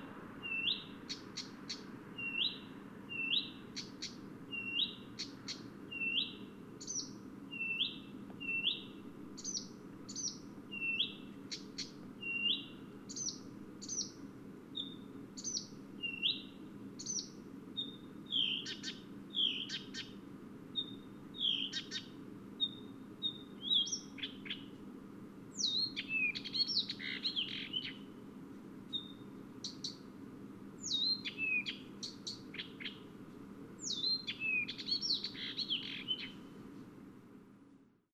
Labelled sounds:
Blyth's Reed Warbler (Acrocephalus dumetorum)
- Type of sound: song